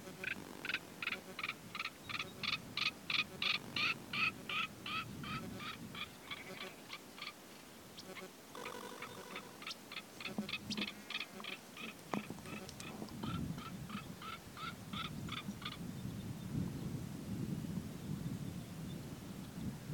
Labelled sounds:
Northern Black Korhaan (Afrotis afraoides)
- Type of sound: call